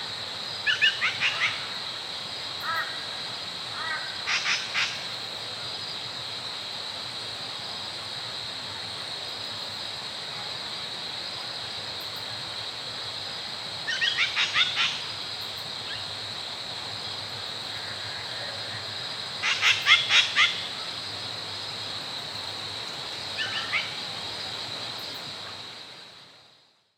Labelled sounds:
Spangled Drongo (Dicrurus bracteatus)
- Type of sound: call